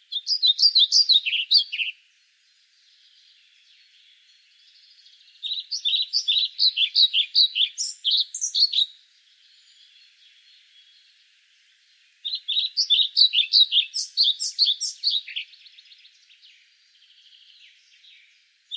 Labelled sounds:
European Pied Flycatcher (Ficedula hypoleuca)
- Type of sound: song